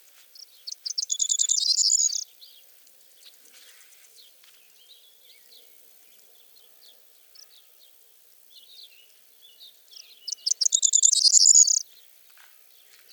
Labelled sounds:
Corn Bunting (Emberiza calandra)
- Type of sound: song
- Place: Wetteraukreis (near Reichelsheim (Wetterau)), Darmstadt, Hessen, Germany
- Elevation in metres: 120
- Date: 2019-07-07 11:00